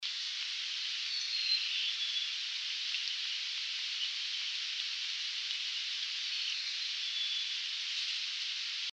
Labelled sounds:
Buff-breasted Mountain Tanager (Dubusia taeniata)
- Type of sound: song
- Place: Laguna del Buey, Colombia
- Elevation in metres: 3200
- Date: 2017-10-01 09:30
- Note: After a mixed flock on andean forest at 3300 meters of altitud. Not seen. Singing every 5 seconds 2 or 3 times and then silent